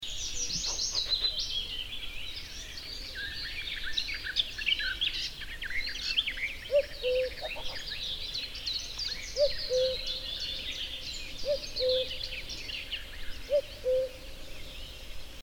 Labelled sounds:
Common Cuckoo (Cuculus canorus)
- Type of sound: call
- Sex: male
- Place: Biebrza Marshes, Dluga Luka, Poland
- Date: 2012-05-06 05:45